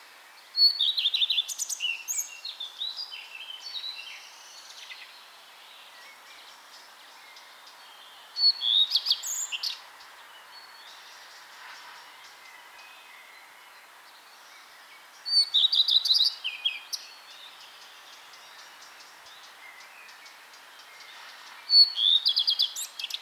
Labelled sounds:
Common Redstart (Phoenicurus phoenicurus)
- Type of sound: song
- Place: Innsbruck, Austria
- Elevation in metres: 600
- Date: 2013-05-09 06:00